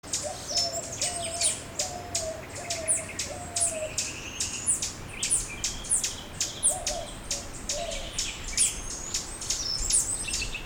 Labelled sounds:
Ovenbird (Seiurus aurocapilla)
- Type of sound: call
- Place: Puerto Plata, Dominican Republic
- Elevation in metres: 60
- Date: 2015-01-24 10:30